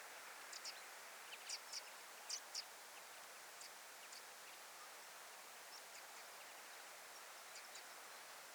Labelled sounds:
Eurasian Wren (Troglodytes troglodytes)
- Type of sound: alarm call, call
- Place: Ushant Airport (near Ushant), Finistere, Brittany, France
- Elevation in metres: 40
- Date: 2021-11-09 09:00